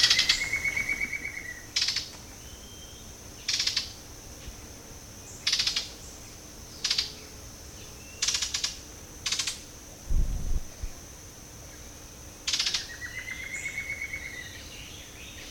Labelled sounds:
White-breasted Wood Wren (Henicorhina leucosticta)
- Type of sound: call